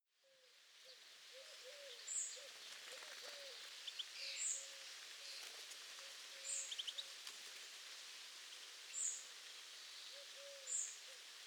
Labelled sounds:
Hawfinch (Coccothraustes coccothraustes)
- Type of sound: call
- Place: Pusztaeldorado (near Tiszagyenda), Tiszafüred District, Jász-Nagykun-Szolnok, Hungary
- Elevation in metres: 80
- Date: 2021-07-08 6:46